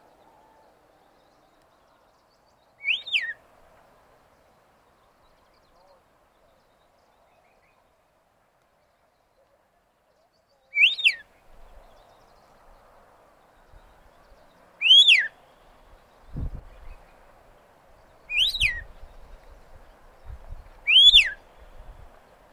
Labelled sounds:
Tristram's Starling (Onychognathus tristramii)
- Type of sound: song